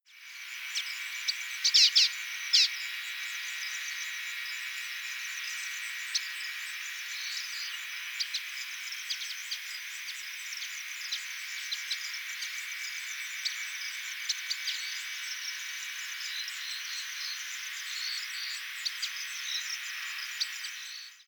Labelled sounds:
Crimson-rumped Waxbill (Estrilda rhodopyga)
- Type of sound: call
- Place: Djibouti Region; Camp Lemonnier, 5.5 km SE Djibouti, Djibouti
- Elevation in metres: 0
- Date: 2014-05-14
- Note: family group; distortion from noisy waste treatment plant nearby Field Number: DJ2014 JRS 25